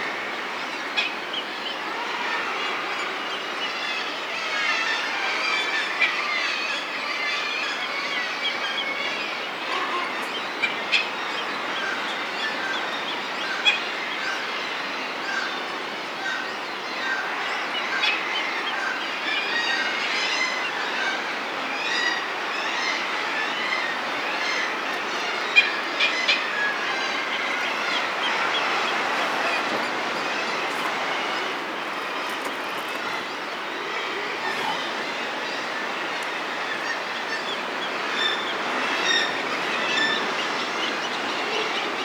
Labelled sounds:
Thick-billed Murre (Uria lomvia)